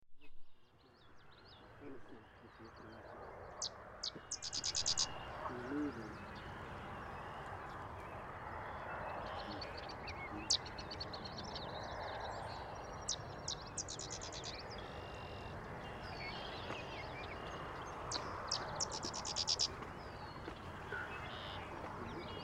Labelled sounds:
Sedge Wren (Cistothorus stellaris)
- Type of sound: song
- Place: Hillman Marsh Conservation Area (near Leamington), Essex County, Ontario, Canada
- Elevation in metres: 180
- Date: 2019-05-17 18:00
- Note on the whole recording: whilst it was raining